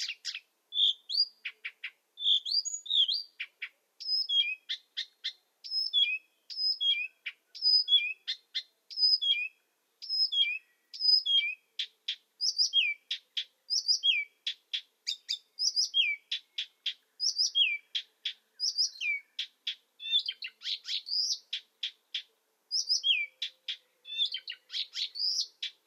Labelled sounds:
Blyth's Reed Warbler (Acrocephalus dumetorum)
- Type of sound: song